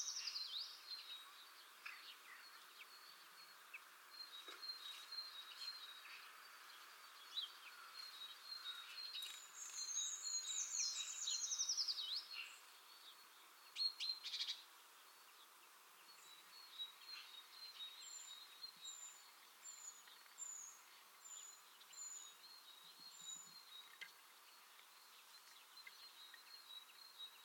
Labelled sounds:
Eurasian Treecreeper (Certhia familiaris)